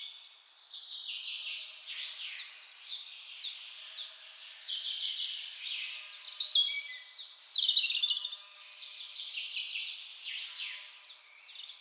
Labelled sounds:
Willow Tit (Poecile montanus)
- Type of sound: song